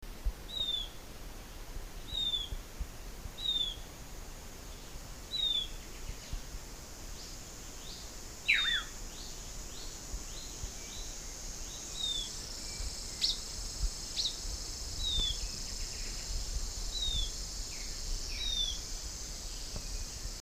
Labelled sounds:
Unicolored Antwren (Myrmotherula unicolor)
- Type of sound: song
- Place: RPPN Prima Luna, Nova Trento, Santa Catarina, Brazil
- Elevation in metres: 350
- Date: 2009-12-21 16:00